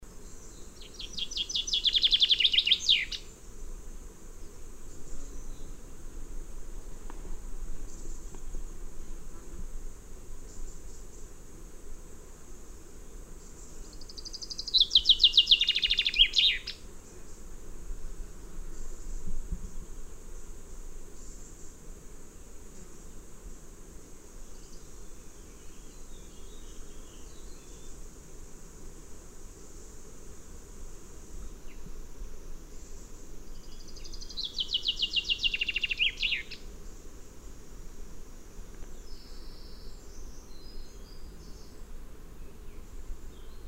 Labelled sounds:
Common Chaffinch (Fringilla coelebs)
- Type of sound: song
- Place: Bocchigliero (CS), Italy
- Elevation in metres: 990
- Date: 2012-06-30 07:50